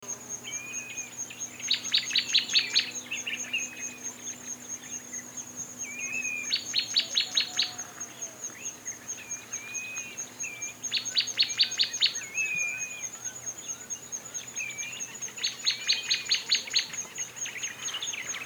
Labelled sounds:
Grey-backed Camaroptera (Camaroptera brevicaudata)
- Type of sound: call
- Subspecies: griseigula
- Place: Gwassi Foothills West, Homa Bay County, Kenya
- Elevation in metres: 1400
- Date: 2020-03-05 10:00